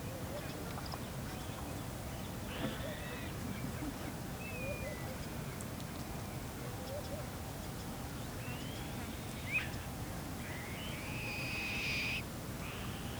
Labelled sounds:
Black-winged Kite (Elanus caeruleus)